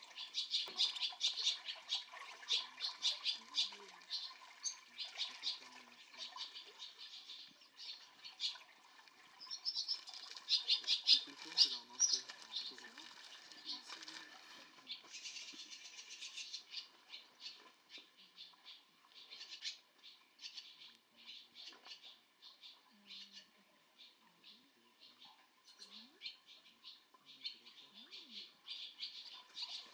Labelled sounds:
Barn Swallow (Hirundo rustica)
- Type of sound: call, song
- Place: Estonia (Kloostri bridge), Estonia
- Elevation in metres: 0
- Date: 2020-07-08 22:00